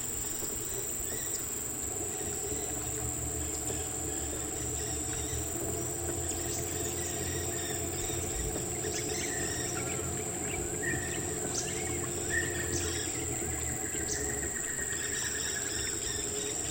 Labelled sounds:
Buff-necked Woodpecker (Meiglyptes tukki)
- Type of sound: call
- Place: Menanggol tributary, Lower Kinabatangan River, Sabah, Borneo, Malaysia
- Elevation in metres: 10
- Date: 2013-08-21 08:00